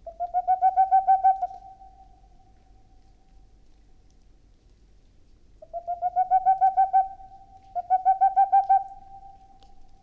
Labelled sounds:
Boreal Owl (Aegolius funereus)
- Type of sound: song